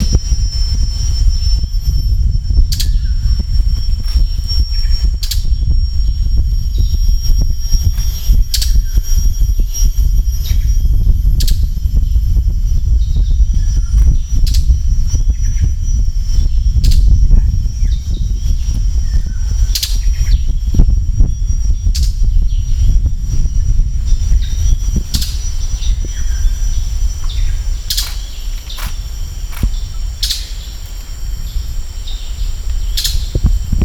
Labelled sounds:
Spectacled Spiderhunter (Arachnothera flavigaster)
- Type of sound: call
- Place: Taman Negara, Sungai Relau, Merapoh, Pahang, Malaysia
- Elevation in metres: 180
- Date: 2024-04-05 11:58